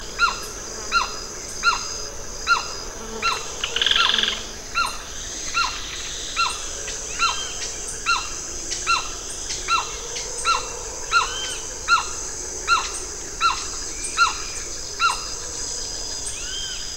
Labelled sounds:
Limpkin (Aramus guarauna)
- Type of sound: call
- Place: Finca Vuelta Larga, Sucre, Venezuela
- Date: 2003-07-29 07:30
- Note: ID certainty 100%. (Archiv. tape 173 side A track 34 seq. A)